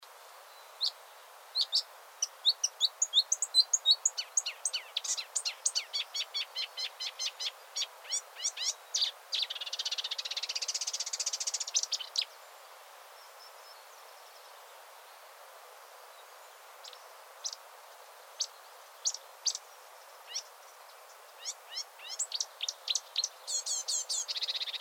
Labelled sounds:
Marsh Warbler (Acrocephalus palustris)
- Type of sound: song
- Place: Dooibroek, Sint-Michielsgestel, Noord-Brabant, Netherlands
- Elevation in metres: 0
- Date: 2009-05-16 10:00
- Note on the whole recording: Same bird as XC34126